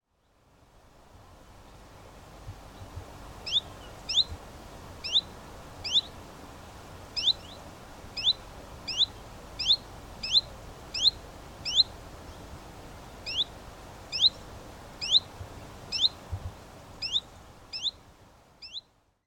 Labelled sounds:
Common Chiffchaff (Phylloscopus collybita)
- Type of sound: call
- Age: adult
- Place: Sentina Natural Regional Reserve, San Benedetto del Tronto, AP, Italy
- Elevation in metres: 0
- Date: 2023-02-04 08:30
- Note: Feeding on a small bush